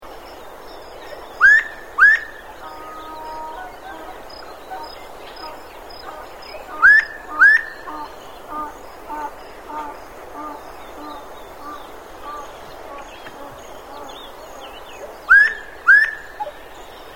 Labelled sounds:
Solitary Cacique (Cacicus solitarius)
- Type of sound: song
- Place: Ibasiriri, Izozog, Santa Cruz, Bolivia
- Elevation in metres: 400
- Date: 1995-02-20 6:30
- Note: After playback. Between the village and the river. Green (in March, the rainy season), but with sandy soil